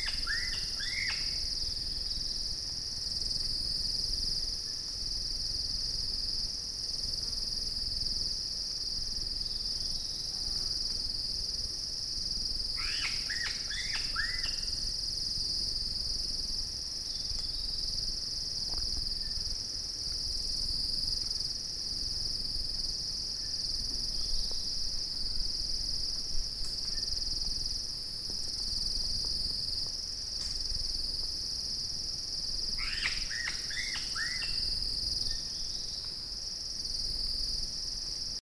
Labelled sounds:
Banggai Crow (Corvus unicolor)
- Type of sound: call